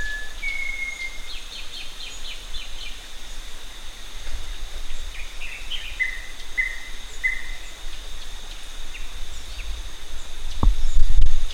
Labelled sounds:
Eastern Bearded Greenbul (Criniger chloronotus)
- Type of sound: call